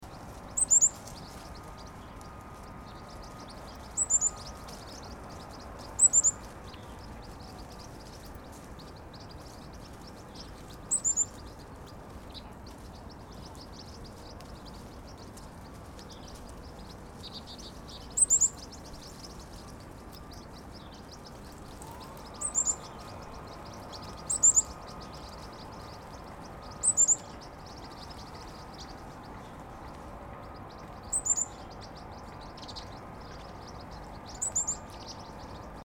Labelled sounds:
Yellow-bellied Tit (Pardaliparus venustulus)
- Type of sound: call
- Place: Olympic Forest Park, Beijing, China
- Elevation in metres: 40
- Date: 2021-11-28 09:30